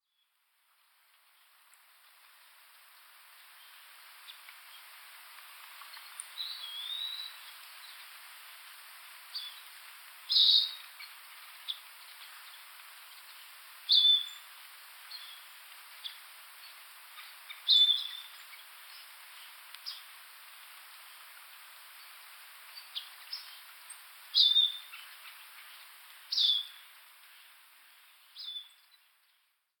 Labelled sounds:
Eastern Wood Pewee (Contopus virens)
- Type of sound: song
- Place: Skidaway Island, Chatham County, GA USA, United States
- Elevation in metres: 0
- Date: 2019-08-19 07:00